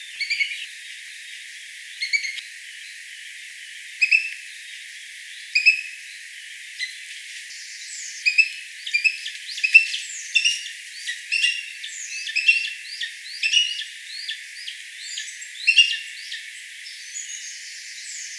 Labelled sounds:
Booted Eagle (Hieraaetus pennatus)
- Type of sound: call, song
- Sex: female, male
- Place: Laroin, Pyrénées-Atlantiques, Nouvelle-Aquitaine, France
- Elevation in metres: 260
- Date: 2018-04-24 17:00
- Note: A couple near the nest